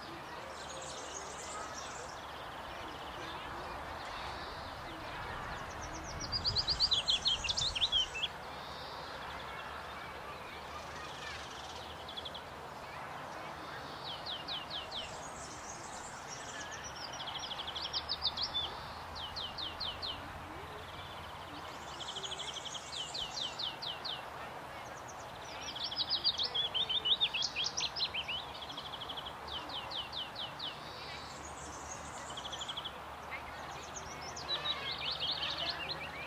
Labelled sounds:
Willow Warbler (Phylloscopus trochilus)
- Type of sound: subsong